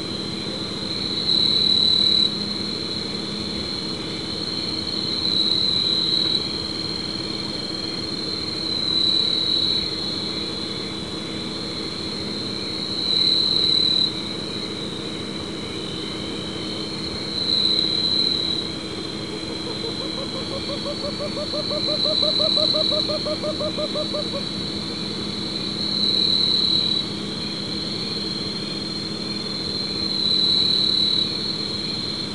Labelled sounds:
Cinnamon Screech Owl (Megascops petersoni)
- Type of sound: song